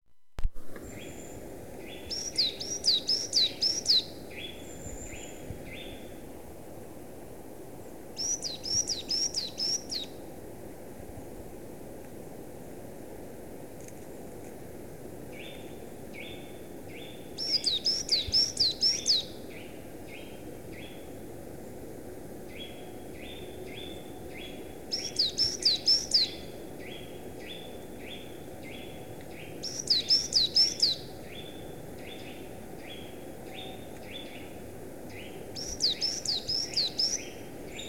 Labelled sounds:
Coal Tit (Periparus ater)
- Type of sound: song
- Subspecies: ater
- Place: Corcelles-Cormondrèche, Boudry, Canton of Neuchâtel, Switzerland
- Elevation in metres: 700
- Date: 2014-01-06 13:00